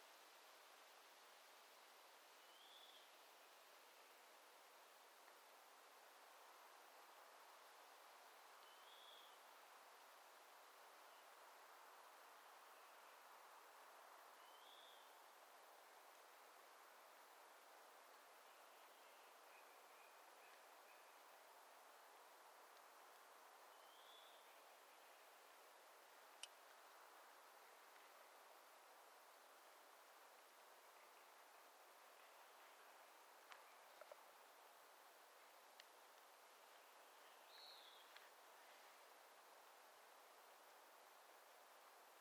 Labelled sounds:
White-breasted Nuthatch (Sitta carolinensis)